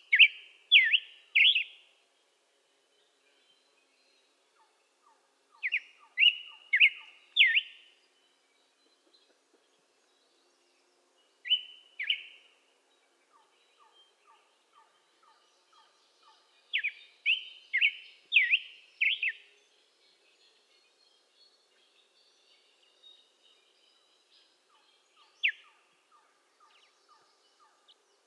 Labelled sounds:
Hepatic Tanager (Piranga hepatica)